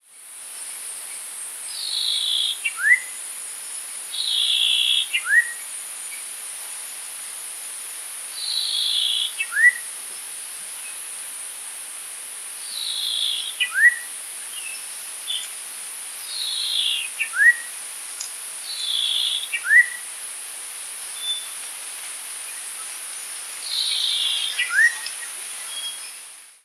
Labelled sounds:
Common Iora (Aegithina tiphia)
- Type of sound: song
- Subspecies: scapularis
- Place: Kecamatan Girimulyo, Kabupaten Kulon Progo, Daerah Istimewa Yogyakarta, Indonesia
- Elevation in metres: 600
- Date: 2021-07-05 12:00
- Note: Zoom h5+SGH-6 capsule. Amplified to -3db, High pass filter at 1300 hz. Weather clear